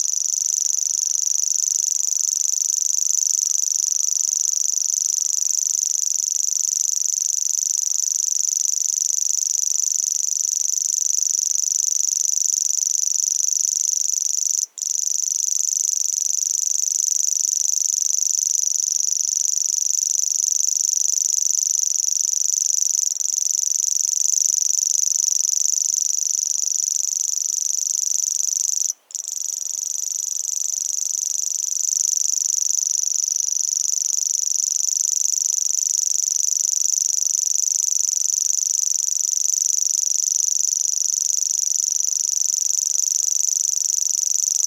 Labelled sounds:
Common Grasshopper Warbler (Locustella naevia)
- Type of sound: song